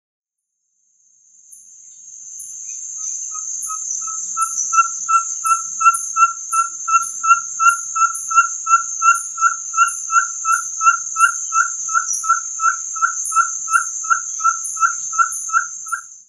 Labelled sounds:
Ferruginous Pygmy Owl (Glaucidium brasilianum)
- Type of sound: song
- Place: Goiás, Goiás, Brazil
- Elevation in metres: 420
- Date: 2018-01-21 10:00
- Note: In humid forest next to Rio Vermelho. There were a few species attacking this bird